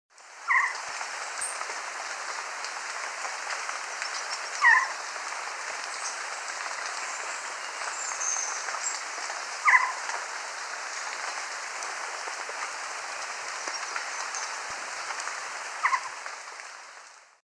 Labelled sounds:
Crested Quetzal (Pharomachrus antisianus)
- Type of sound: alarm call
- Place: Pichincha: Tandayapa ridge 3 km SSW Tandayapa, Ecuador
- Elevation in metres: 2000